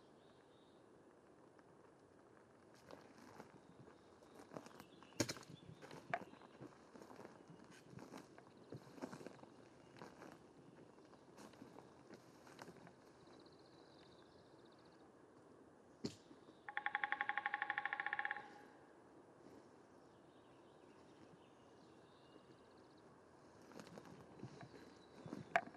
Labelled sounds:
American Three-toed Woodpecker (Picoides dorsalis)
- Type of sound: drumming